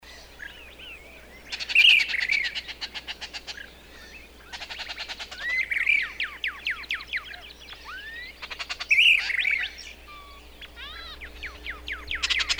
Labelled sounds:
Bullock's Oriole (Icterus bullockii)
- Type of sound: call, dawn song
- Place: Portal, Arizona, United States
- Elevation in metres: 1400
- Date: 2009-05-29 04:34
- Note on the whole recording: some good snatches of interesting notes, but a messy acoustical environment